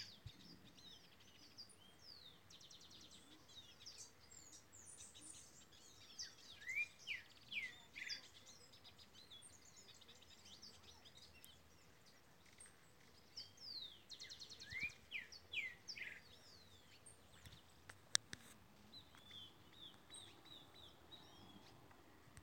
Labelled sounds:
Streaked Saltator (Saltator striatipectus)